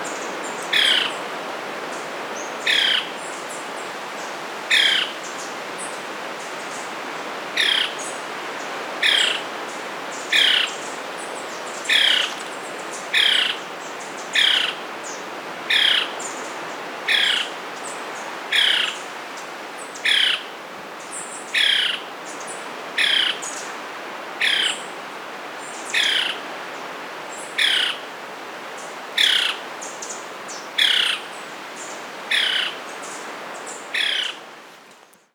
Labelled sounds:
Collared Trogon (Trogon collaris)